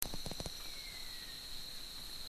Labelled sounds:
Black-winged Saltator (Saltator atripennis)
- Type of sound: call
- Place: Honduras Alto, El Carmen, Serrania de los Yariguies, Colombia
- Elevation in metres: 1600